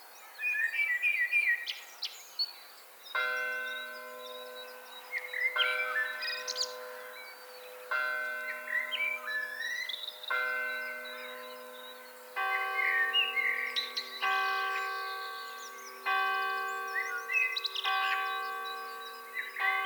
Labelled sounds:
Common Blackbird (Turdus merula)